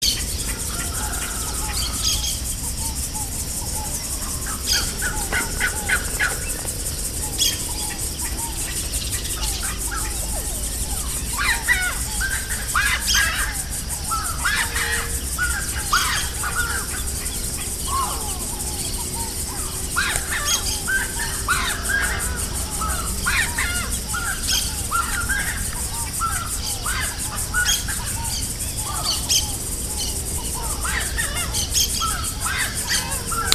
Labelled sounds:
Giant Wood Rail (Aramides ypecaha)
- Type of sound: song
- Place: Iporá, State of Goiás, Brazil
- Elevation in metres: 600
- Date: 2023-02-15 06:58